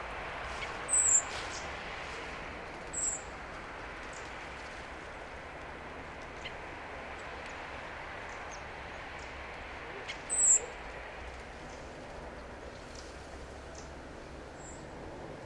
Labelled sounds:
Redwing (Turdus iliacus)
- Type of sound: flight call
- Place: Frankfurt am Main, Darmstadt, Hessen, Germany
- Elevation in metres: 160
- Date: 2018-11-17 10:00